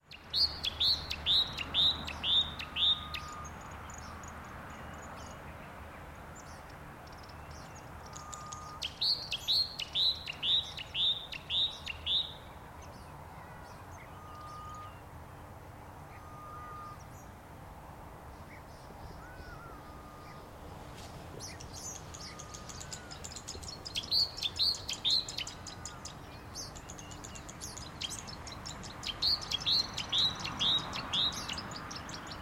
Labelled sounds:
Red-faced Cisticola (Cisticola erythrops)
- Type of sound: alarm call, call, song
- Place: Mbombela (near White River), Ehlanzeni, Mpumalanga, South Africa
- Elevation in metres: 900
- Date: 2017-03-27 07:00
- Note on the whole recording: Several birds, possibly including juvenile, calling from rank grassland and lush scrub. Quite noisy and agitated, for no obvious reason